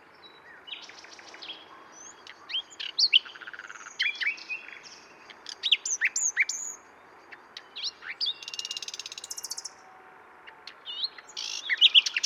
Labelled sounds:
Common Nightingale (Luscinia megarhynchos)
- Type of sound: song